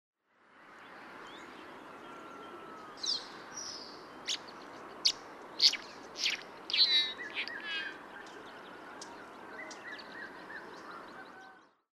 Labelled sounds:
Lesser Striped Swallow (Cecropis abyssinica)
- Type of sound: song
- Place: Mutanda Nature Lodge, North-Western province, Zambia
- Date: 2019-09-16 06:30